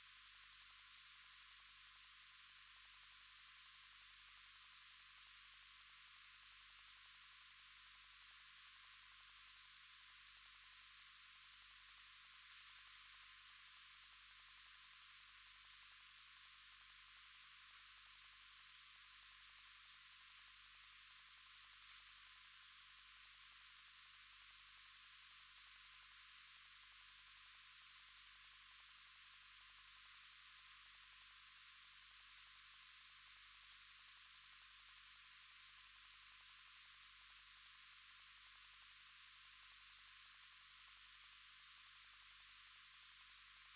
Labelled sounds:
Uromenus maroccanus
- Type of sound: calling song